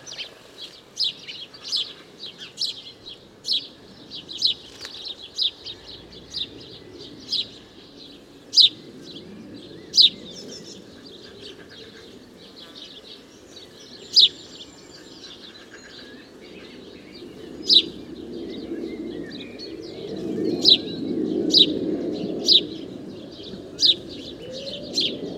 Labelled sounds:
House Sparrow (Passer domesticus)
- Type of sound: call